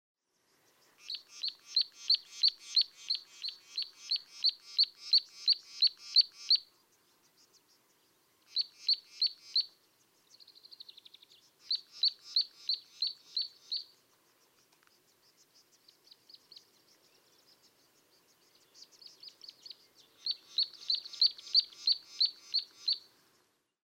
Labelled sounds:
Karoo Prinia (Prinia maculosa)
- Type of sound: song
- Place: West Coast NP, Langebaan, Western Cape, South Africa
- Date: 2017-09-24 17:00